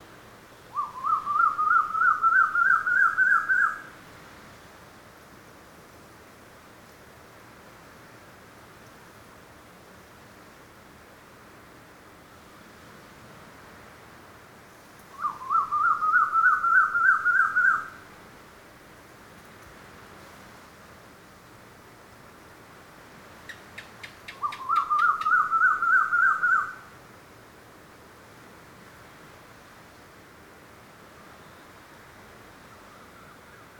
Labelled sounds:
Asian Koel (Eudynamys scolopaceus)
- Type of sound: call
- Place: Baa Atoll, North Province, Maldives
- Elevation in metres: 10
- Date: 2012-10-01 06:30
- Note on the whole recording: call at dawn (background surf, gecko)